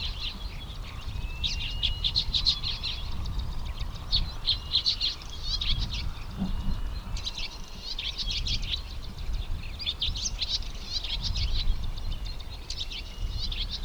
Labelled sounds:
Melodious Lark (Mirafra cheniana)